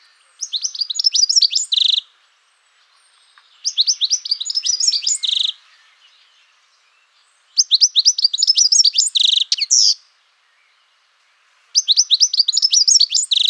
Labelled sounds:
European Goldfinch (Carduelis carduelis)
- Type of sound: song
- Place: Camping Le Paradis (near Le Croisic), Loire-Atlantique, Pays de la Loire, France
- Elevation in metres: 10
- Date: 2022-04-14 18:30